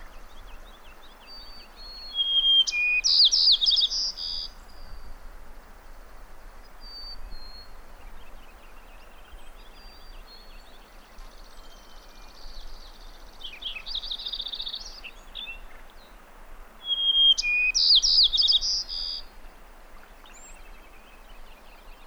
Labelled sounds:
White-crowned Sparrow (Zonotrichia leucophrys)
- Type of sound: song